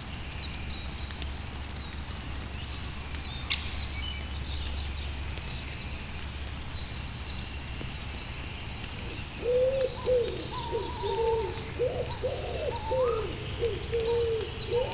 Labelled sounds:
Tawny Owl (Strix aluco)
- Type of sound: call